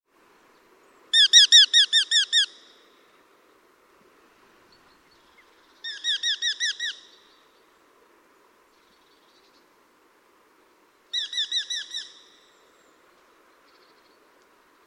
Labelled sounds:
Eurasian Hobby (Falco subbuteo)
- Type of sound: allarmcall
- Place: Speleby, Örlen, Tibro Västergötland, Sweden
- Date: 2009-08-23